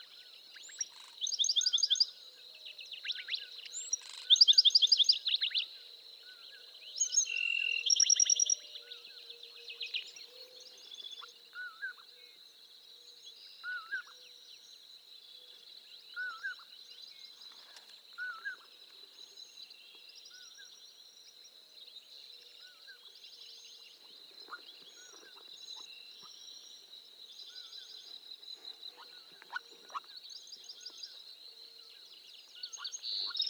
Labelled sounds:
Common Poorwill (Phalaenoptilus nuttallii)